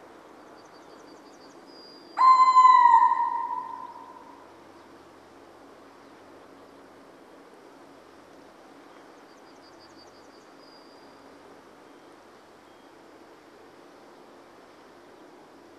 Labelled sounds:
Little Owl (Athene noctua)